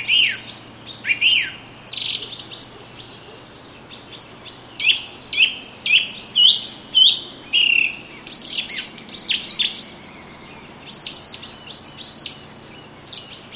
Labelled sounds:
Song Thrush (Turdus philomelos)
- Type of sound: song